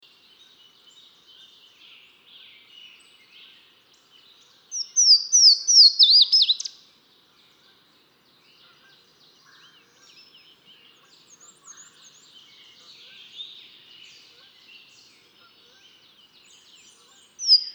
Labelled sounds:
Louisiana Waterthrush (Parkesia motacilla)
- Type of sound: song
- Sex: male
- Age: adult
- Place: Lancy Brook Wetlands Brookline / Mason, Hillsborough County, New Hampshire, United States
- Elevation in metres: 110
- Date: 2020-05-17 09:30